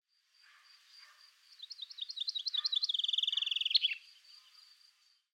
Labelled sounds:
Common Chaffinch (Fringilla coelebs)
- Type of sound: song
- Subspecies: maderensis
- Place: Santo da Serra T-77 (near Santo António da Serra), Madeira, Portugal
- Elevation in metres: 700
- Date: 2022-07-16 10:00